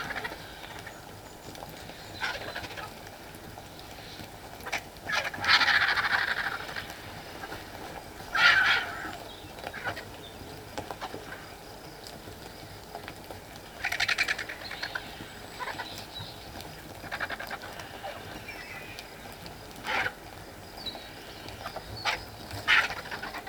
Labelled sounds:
Griffon Vulture (Gyps fulvus)
- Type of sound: call